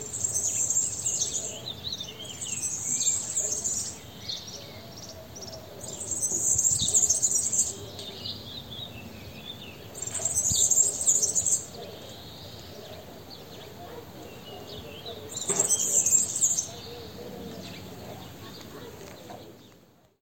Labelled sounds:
European Serin (Serinus serinus)
- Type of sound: song